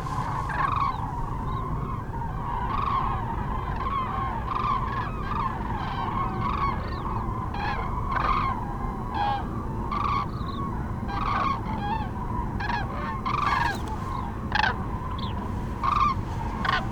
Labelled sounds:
Common Crane (Grus grus)
- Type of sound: flight call